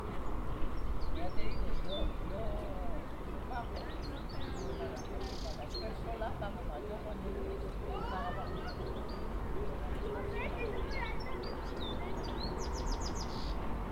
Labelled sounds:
European Goldfinch (Carduelis carduelis)
- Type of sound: song
- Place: Baix Camp (near Cambrils), Tarragona, Catalunya, Spain
- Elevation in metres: 20
- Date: 2020-06-28 20:00